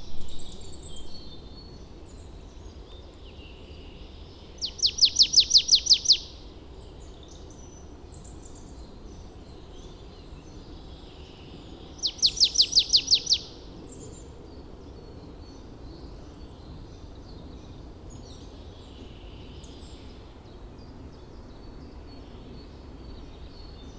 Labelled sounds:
Marsh Tit (Poecile palustris)
- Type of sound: song